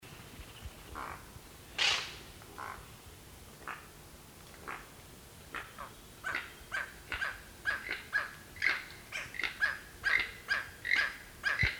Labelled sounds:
Keel-billed Toucan (Ramphastos sulfuratus)
- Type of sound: song
- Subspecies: brevicarinatus
- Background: Aulacorhynchus sulcatus (song), Psittacara wagleri (call), Geotrygon linearis (song)
- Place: Magdalena: San Lorenzo ridge, Sierra Nevada de Santa Marta, Colombia
- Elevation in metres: 1950
- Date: 2007-02-13 09:43
- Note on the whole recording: Humid forest. Krabbe (2008) cut 2. Tape reference: B 619-671